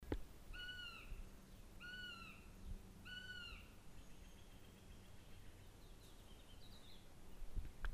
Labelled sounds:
Northern Goshawk (Accipiter gentilis)
- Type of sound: call
- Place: Ida Canyon, Huachuca Mountains, AZ, United States
- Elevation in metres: 1900
- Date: 2016-07-15 08:30
- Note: A pair of whiny juvs. were calling in the mid-elevation Sierra Madrean pine-oak woods, while an ad. eventually soared and circled overhead